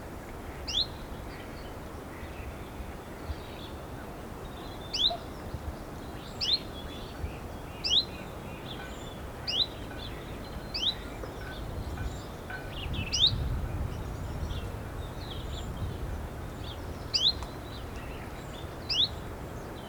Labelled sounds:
Common Chiffchaff (Phylloscopus collybita)
- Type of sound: call
- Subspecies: collybita
- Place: Porth Hellick, St Mary's, Isles of Scilly, England, United Kingdom
- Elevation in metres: 2
- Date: 2013-02-13 13:15